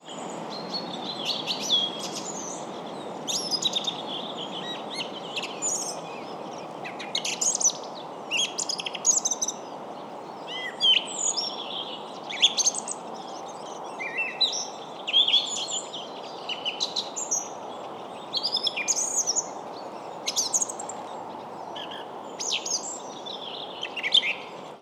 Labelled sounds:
Song Thrush (Turdus philomelos)
- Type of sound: song
- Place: Baggböle, Umeå, Västerbottens län, Sweden
- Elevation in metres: 10
- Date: 2017-05-01 07:00